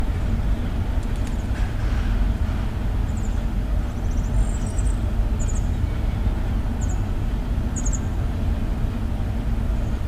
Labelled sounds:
European Serin (Serinus serinus)
- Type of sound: call
- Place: São Nicolau (near Lisboa), Lisbon, Lisboa, Portugal
- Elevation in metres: 10
- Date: 2022-04-24 09:45